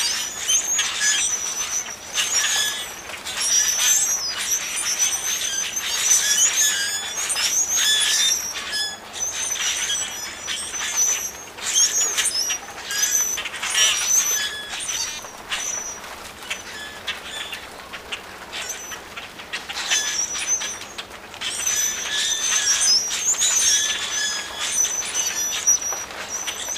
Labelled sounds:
Common Grackle (Quiscalus quiscula)